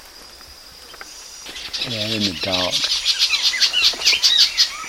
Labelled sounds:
Brown Tit-Babbler (Macronus striaticeps)
- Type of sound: call
- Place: Mount Kitanglad, Mindanao, Philippines
- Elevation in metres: 2500
- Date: 2015-01-20 08:30